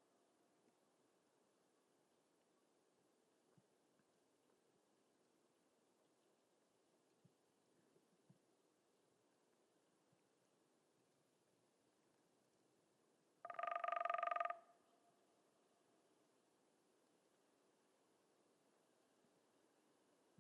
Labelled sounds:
Arizona Woodpecker (Leuconotopicus arizonae)
- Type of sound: drumming